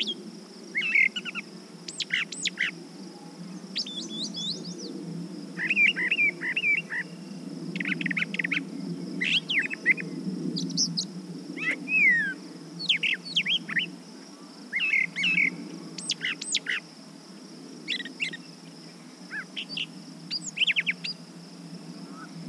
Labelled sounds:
Brown Thrasher (Toxostoma rufum)
- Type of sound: song